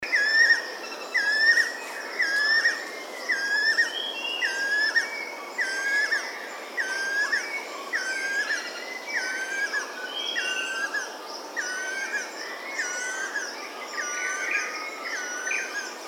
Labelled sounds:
Banded Kingfisher (Lacedo pulchella)
- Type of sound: song
- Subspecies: amabilis
- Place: Cát Tiên National Park, Tân Phú, Dong Nai, Vietnam
- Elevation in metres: 140
- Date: 2014-03-14 06:14